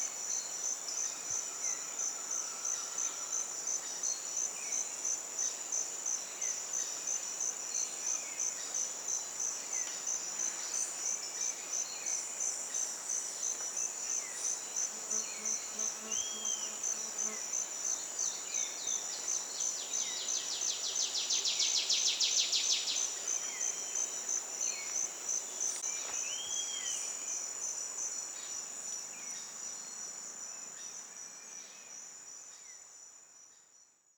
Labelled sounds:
Buff-rumped Warbler (Myiothlypis fulvicauda)
- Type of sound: song